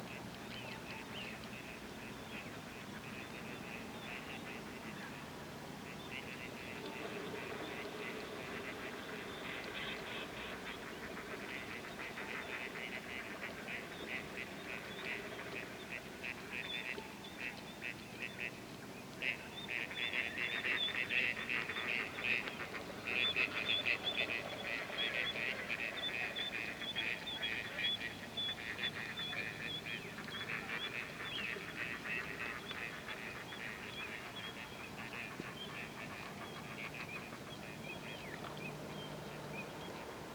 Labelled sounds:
Gadwall (Mareca strepera)
- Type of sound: call, nocturnal flight call
- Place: Radonvilliers, Aube, Grand Est, France
- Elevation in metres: 140
- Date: 2022-01-01 00:00